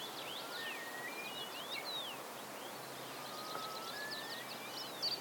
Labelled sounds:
Caucasian Snowcock (Tetraogallus caucasicus)
- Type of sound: song
- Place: Stepantsminda, Mtskheta-Mtianeti, Georgia
- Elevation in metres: 1900
- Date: 2023-05-13 14:00